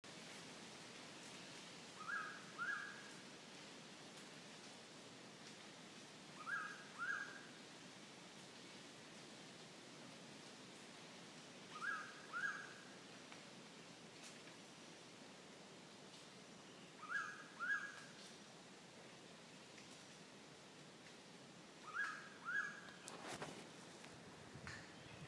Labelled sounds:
Mangrove Pitta (Pitta megarhyncha)
- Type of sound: call
- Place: Krabi, mangrove boardwalk, Thailand
- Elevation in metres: 0
- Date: 2017-03-10 8:30